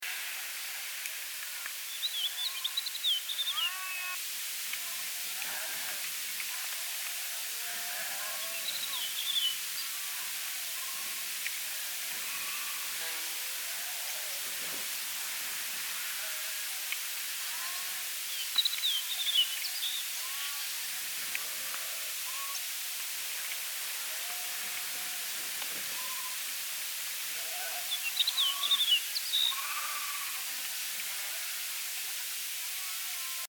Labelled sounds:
Güldenstädt's Redstart (Phoenicurus erythrogastrus)
- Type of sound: song
- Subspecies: grandis
- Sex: male
- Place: Barig, forest areas to north, Ulziit, Bayankhongor, Mongolia
- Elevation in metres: 2700
- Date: 2017-05-31 17:05